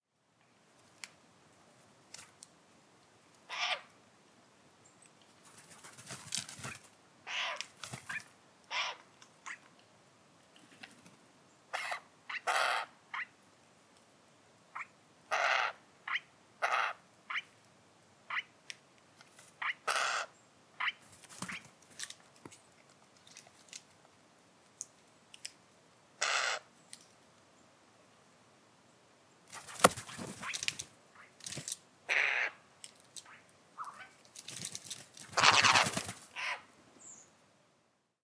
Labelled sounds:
Siberian Jay (Perisoreus infaustus)
- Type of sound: call
- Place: Stor-Bränntjärnmyran, Vindeln Municipality, Västerbottens län, Sweden
- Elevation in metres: 220
- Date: 2021-10-12 10:00
- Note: Interaction between SJ and Eurasian jay at baiting site (my interpretation)